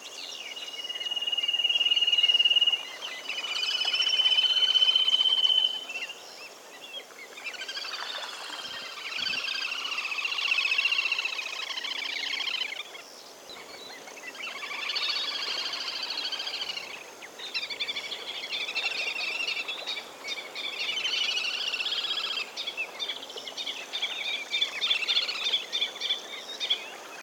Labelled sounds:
Little Grebe (Tachybaptus ruficollis)
- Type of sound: song